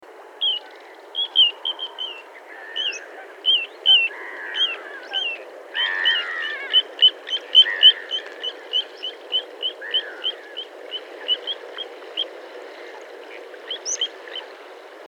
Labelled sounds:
Little Ringed Plover (Charadrius dubius)
- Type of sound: call
- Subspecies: curonicus
- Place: Jaulnes, Seine-et-Marne, Île-de-France, France
- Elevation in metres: 50
- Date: 2016-03-24 16:00
- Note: On the ground. Diversity of calls